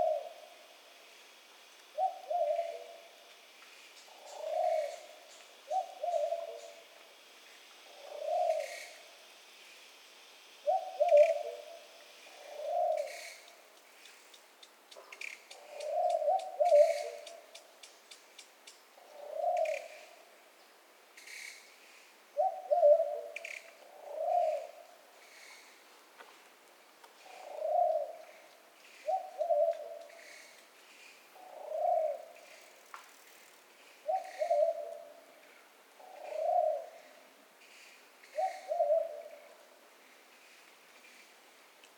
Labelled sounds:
Plumbeous Pigeon (Patagioenas plumbea)